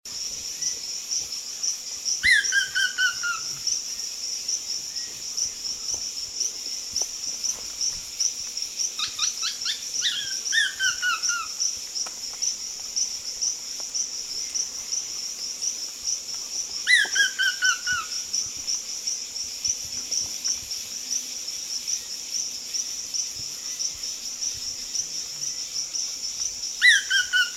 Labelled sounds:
Rufous Twistwing (Cnipodectes superrufus)
- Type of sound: call, song
- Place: Oceania, Madre de Dios, Peru
- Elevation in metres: 300
- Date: 2011-11-15 06:50
- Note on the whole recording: Same individual as XC91331. Responding to cut of agitation vocalizations (which seemed to make it move around more than playback of song). Seen perched about 2-2.5m. Before changing perches, it raised its left wing. Crest raised, tail fanned while singing. Outermost primaries and rectrices molting. This appears to be the 'primary song' of the species, as it was by far and away the most often-heard vocalization while we were in the area. Some shorter calls given between song phrases, often with no noticeable agitated behavior accompanying them